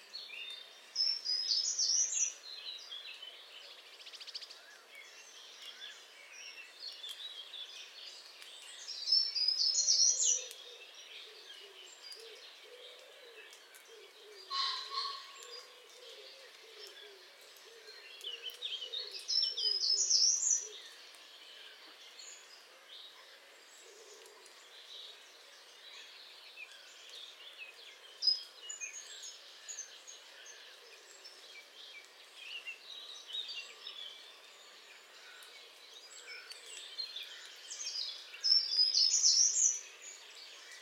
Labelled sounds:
Short-toed Treecreeper (Certhia brachydactyla)
- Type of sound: song